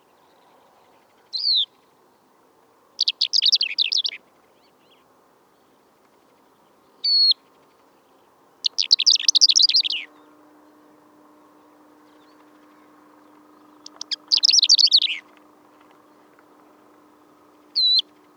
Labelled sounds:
Greater Short-toed Lark (Calandrella brachydactyla)
- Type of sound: song